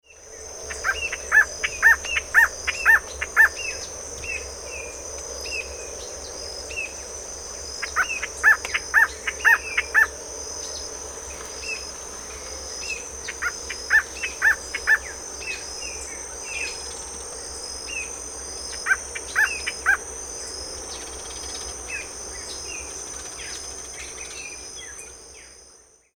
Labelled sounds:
Rio Branco Antbird (Cercomacra carbonaria)
- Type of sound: song
- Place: Urariquera bridge, north of Boa Vista, Brazil
- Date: 2010-11-22